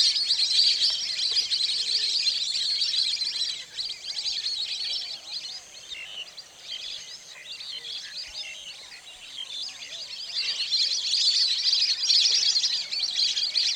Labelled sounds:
Lesser Whistling Duck (Dendrocygna javanica)
- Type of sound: call